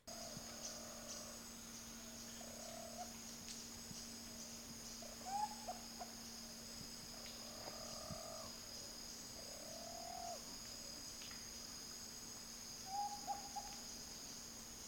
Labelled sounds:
Dusky Pigeon (Patagioenas goodsoni)
- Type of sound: song
- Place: Chocó, Bahía Solano, PNN Ensenada de Utría, al norte de Bahía Solano, Colombia
- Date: 1991-02-01